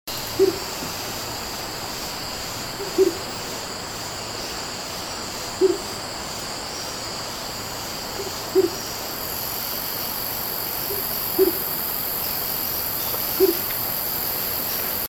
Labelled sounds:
Rufous Motmot (Baryphthengus martii)
- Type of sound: song
- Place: Camino al 20 Doradas, Colombia
- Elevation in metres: 800
- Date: 2021-03-01 14:30